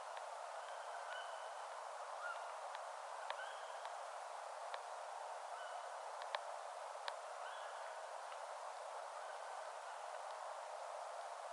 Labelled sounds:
Tawny Owl (Strix aluco)
- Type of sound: call